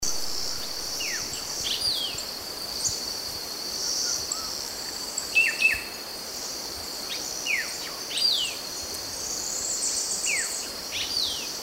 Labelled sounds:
Golden-winged Cacique (Cacicus chrysopterus)
- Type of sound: song
- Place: Las Maderas, Jujuy, Argentina
- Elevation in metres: 1200
- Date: 2009-03-15